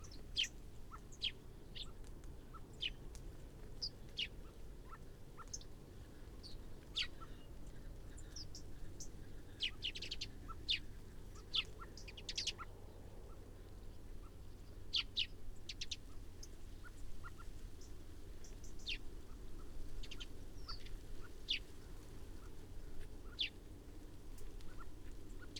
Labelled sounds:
Eurasian Tree Sparrow (Passer montanus)
- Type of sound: call
- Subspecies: montanus
- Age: adult
- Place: Ryedale District (near West Lutton), North Yorkshire, England, United Kingdom
- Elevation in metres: 90
- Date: 2020-10-12 07:46